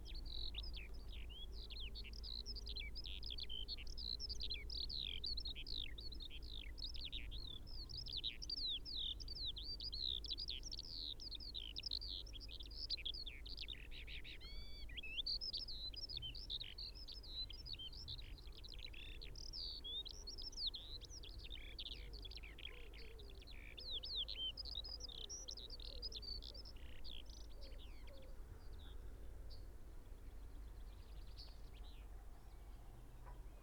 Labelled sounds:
Eurasian Skylark (Alauda arvensis)
- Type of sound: song
- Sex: male
- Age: adult
- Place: Ryedale District, (near Helperthorpe), North Yorkshire, England, United Kingdom
- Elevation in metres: 80